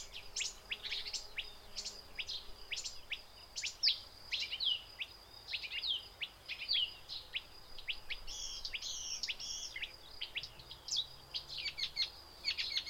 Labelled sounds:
Marsh Warbler (Acrocephalus palustris)
- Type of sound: song